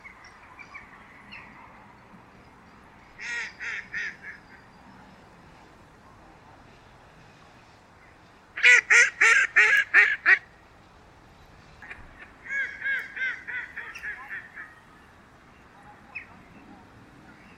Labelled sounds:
Mallard (Anas platyrhynchos)
- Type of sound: call
- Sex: female
- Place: Genneper Parken, Eindhoven, Noord-Brabant, Netherlands
- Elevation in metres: 20
- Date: 2023-11-03 11:05